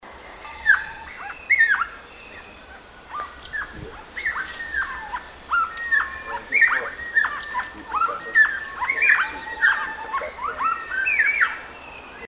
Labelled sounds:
Rufous-backed Wren (Campylorhynchus capistratus)
- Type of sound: song
- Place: Carara National Park, Puntarenas Province, Costa Rica
- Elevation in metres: 20
- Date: 2014-01-19 09:30